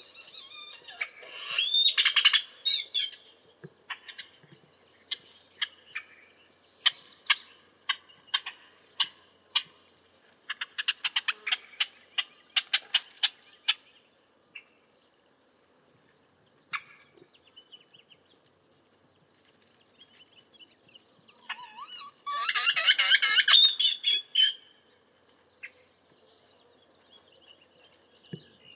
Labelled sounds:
Great-tailed Grackle (Quiscalus mexicanus)